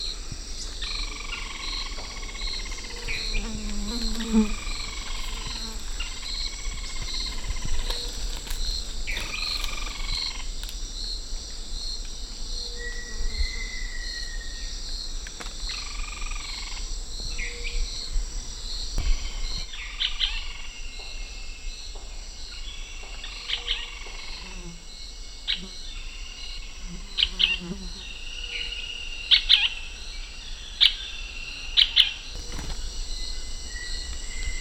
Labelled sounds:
Olive-backed Foliage-gleaner (Automolus infuscatus)
- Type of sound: call, song, subsong
- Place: Bolpebra (near Centro), Nicolas Suarez, Departamento de Pando, Bolivia
- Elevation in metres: 280
- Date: 2021-10-08 08:38
- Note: there were two birds